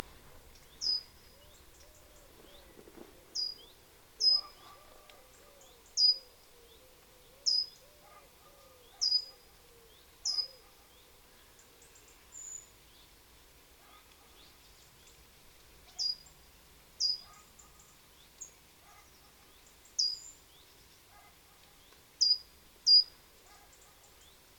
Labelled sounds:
Short-toed Treecreeper (Certhia brachydactyla)
- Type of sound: call
- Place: Bernissart, Hainaut, Wallonie, Belgium
- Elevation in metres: 20
- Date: 2020-07-18 10:30